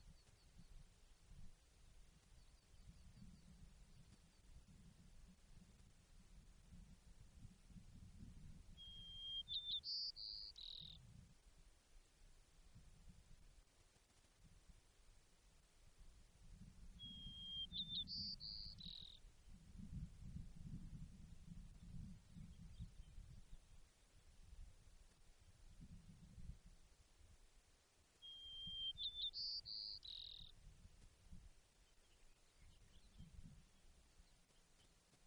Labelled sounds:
White-crowned Sparrow (Zonotrichia leucophrys)
- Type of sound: song